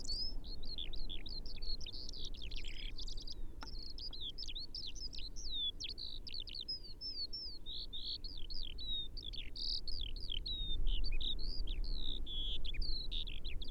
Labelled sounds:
Eurasian Skylark (Alauda arvensis)
- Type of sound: song